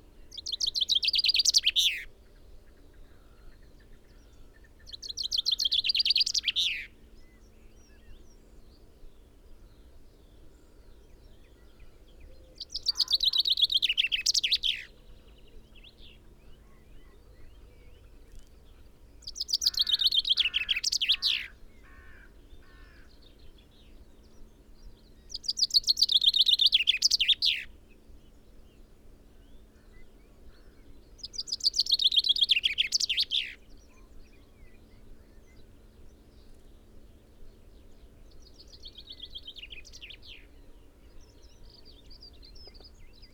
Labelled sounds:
Common Chaffinch (Fringilla coelebs)
- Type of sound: song